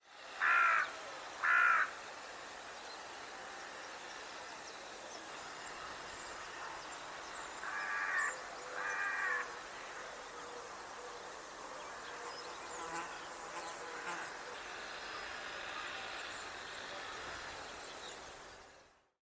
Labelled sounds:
Carrion Crow (Corvus corone)
- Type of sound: flight call
- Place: Briteiros (Santo Estêvão), Guimarães, Braga, Portugal
- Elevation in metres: 130
- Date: 2022-03-05 14:25